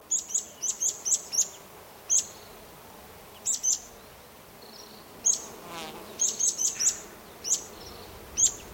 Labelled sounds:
Meadow Pipit (Anthus pratensis)
- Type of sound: call
- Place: Piesjänkä, Utsjoki, Lapland, Finland
- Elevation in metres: 340
- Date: 2009-06-30 07:00